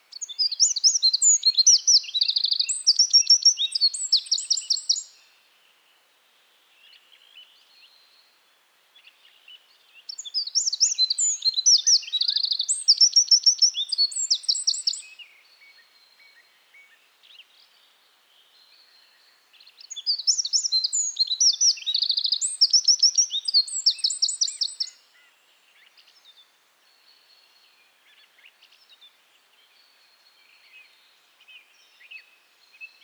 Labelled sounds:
Eurasian Wren (Troglodytes troglodytes)
- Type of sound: song